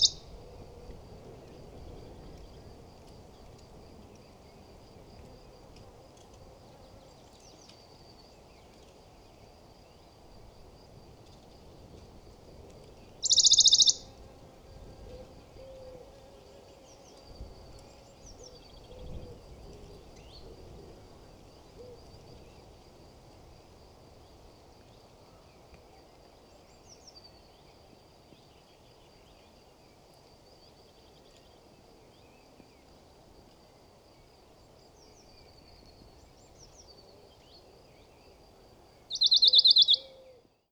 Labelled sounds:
Western Bonelli's Warbler (Phylloscopus bonelli)
- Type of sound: song